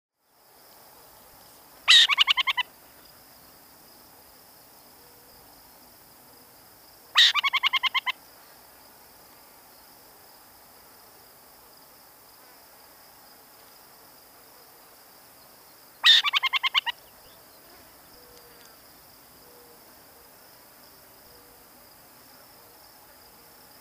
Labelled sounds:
Burrowing Owl (Athene cunicularia)
- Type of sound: alarm call
- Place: Salton Sea rock wall, Calipatria, Imperial Co, California, United States
- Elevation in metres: -70
- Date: 2020-07-09 10:25
- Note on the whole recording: alarmed by me standing nearby